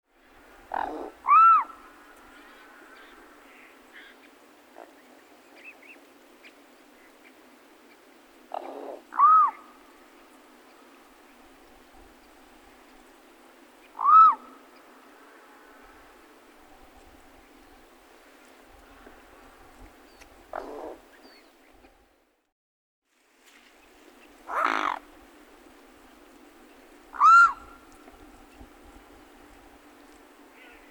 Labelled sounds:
Mute Swan (Cygnus olor)
- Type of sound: call
- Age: adult, juvenile
- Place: Gmina Iłowo-Osada, Działdowo County, Warmian-Masurian Voivodeship, Poland
- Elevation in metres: 130
- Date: 2014-10-15 11:00